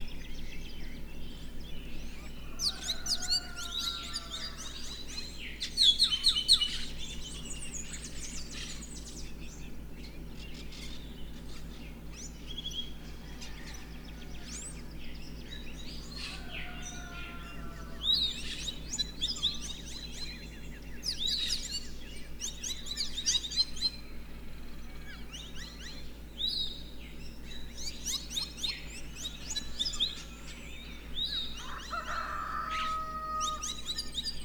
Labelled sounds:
Carib Grackle (Quiscalus lugubris)
- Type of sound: song
- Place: Comunidad Mapoy, Tame, Arauca, Colombia
- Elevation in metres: 198
- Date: 2015-04-03 16:55
- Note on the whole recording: ID accurancy: 100%. Habitat: Pasture with dispersed trees. Distance to mic: 15 m. Tascam DR-100MKII, Sennheiser ME66. Reference: 150403_2305